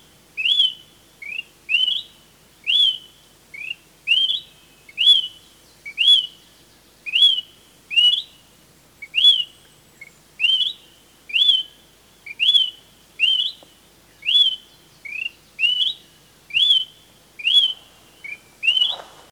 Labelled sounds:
Smoke-colored Pewee (Contopus fumigatus)
- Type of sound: dawn song